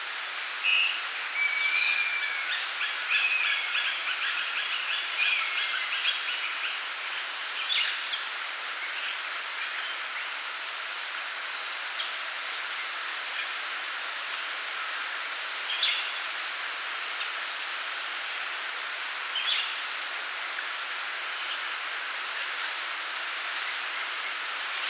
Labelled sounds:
Venezuelan Flycatcher (Myiarchus venezuelensis)
- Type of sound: call